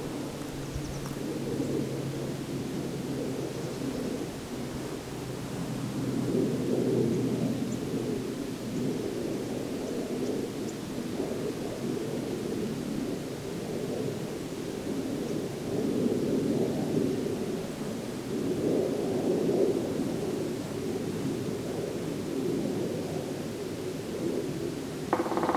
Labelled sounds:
Black Woodpecker (Dryocopus martius)